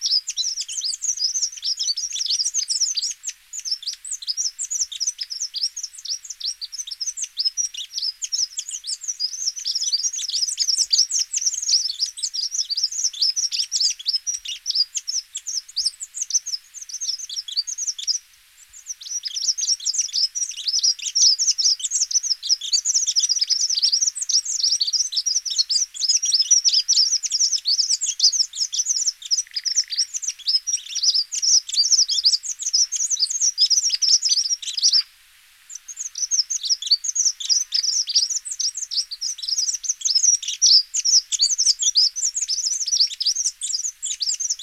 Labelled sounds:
Moustached Flowerpiercer (Diglossa mystacalis)
- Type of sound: song